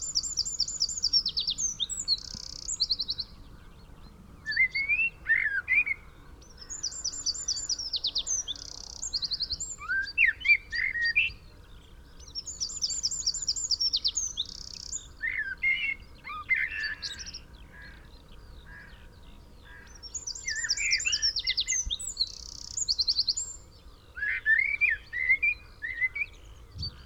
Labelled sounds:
Common Blackbird (Turdus merula)
- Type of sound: song